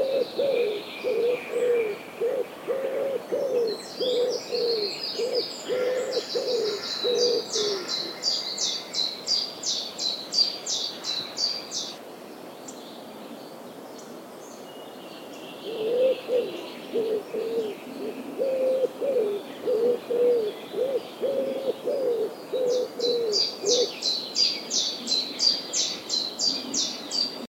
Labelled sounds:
Common Wood Pigeon (Columba palumbus)
- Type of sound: song